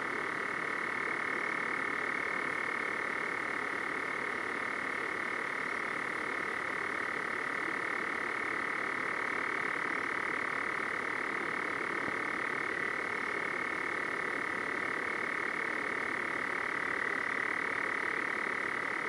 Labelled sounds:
Long-tailed Nightjar (Caprimulgus climacurus)
- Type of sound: song